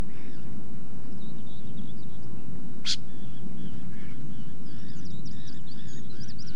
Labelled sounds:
Common Starling (Sturnus vulgaris)
- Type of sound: flight call
- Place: Ladys Island Chruch (near Our lady's Island), Wexford, County Wexford, Ireland
- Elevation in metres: 10
- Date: 2022-06-21 07:00